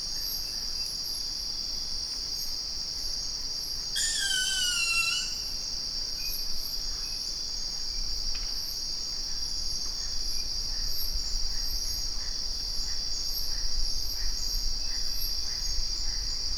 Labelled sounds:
Fearful Owl (Asio solomonensis)